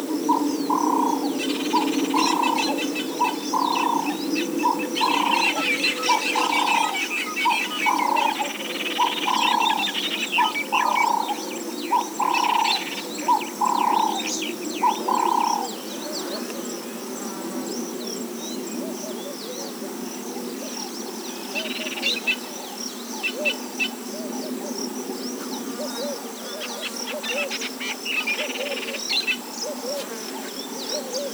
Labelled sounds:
Fork-tailed Drongo (Dicrurus adsimilis)
- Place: KIA Lodge, Tanzania
- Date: 2023-04-29 18:30